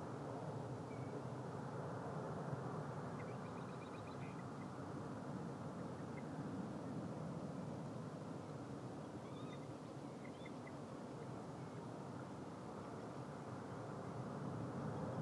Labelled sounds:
Eurasian Dotterel (Charadrius morinellus)
- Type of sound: nocturnal flight call